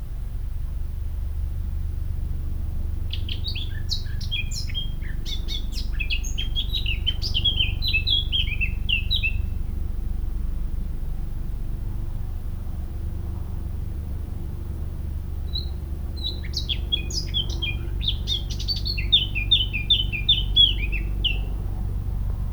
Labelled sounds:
Eurasian Blackcap (Sylvia atricapilla)
- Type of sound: song